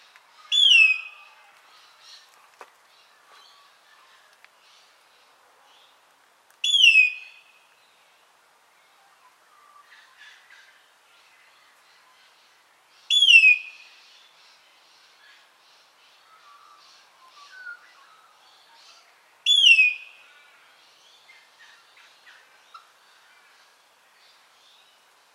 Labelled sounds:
Grey Currawong (Strepera versicolor)
- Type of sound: call
- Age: adult
- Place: Athelstone, Campbelltown City Council, South Australia, Australia
- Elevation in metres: 150
- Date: 2020-05-08 09:30
- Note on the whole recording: High pass filter applied to reduce background traffic and wind noise